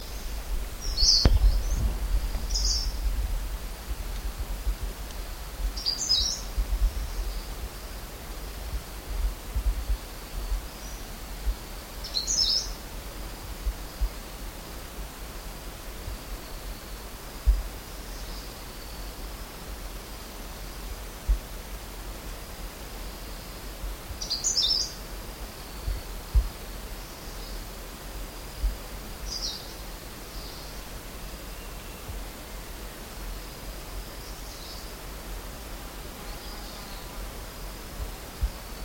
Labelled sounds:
Timor Leaf Warbler (Phylloscopus presbytes)
- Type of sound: call
- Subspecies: presbytes
- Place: Timor Barat, Gunung Mutis, Indonesia
- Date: 1999-04-24
- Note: Previously published on AVoCet as AV5425. Certainty: 100%. ID determined by: not specifically indicated; recordist normally sees birds recorded and indicates if any question; matches knowns. GPS: GoogleEarth. could be song